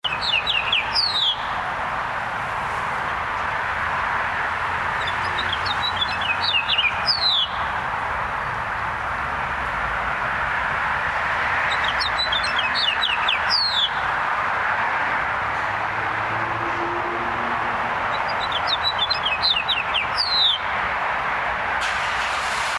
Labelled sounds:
House Finch (Haemorhous mexicanus)
- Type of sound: song
- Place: Providence (near Tysons), Fairfax County, Virginia, United States
- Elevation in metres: 140
- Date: 2018-03-24 16:30